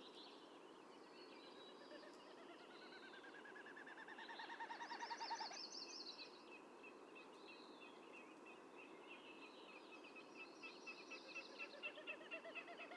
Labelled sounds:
Wilson's Snipe (Gallinago delicata)
- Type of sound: song